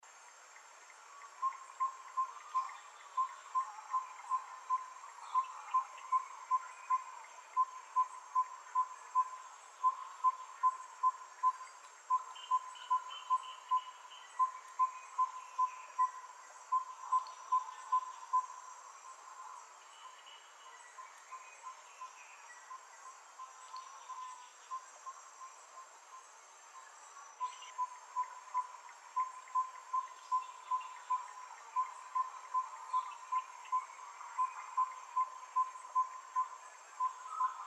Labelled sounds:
Yellow-rumped Tinkerbird (Pogoniulus bilineatus)
- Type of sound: song
- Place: Mubwindi trail, Ruhija, Bwindi Impenetrable Forest, Uganda
- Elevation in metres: 2200
- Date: 2015-02-27 11:20